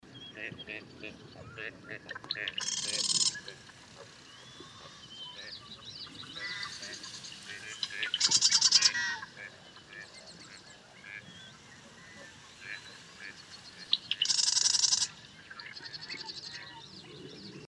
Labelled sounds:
Gadwall (Mareca strepera)
- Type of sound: flight call
- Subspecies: strepera
- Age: adult
- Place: Bear River Migratory Bird Refuge, Box Elder County, UT, United States
- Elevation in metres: 1300
- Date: 2018-06-15 06:16
- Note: four birds in flight